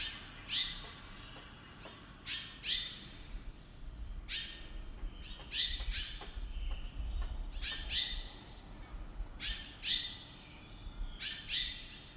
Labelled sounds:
Austral Thrush (Turdus falcklandii)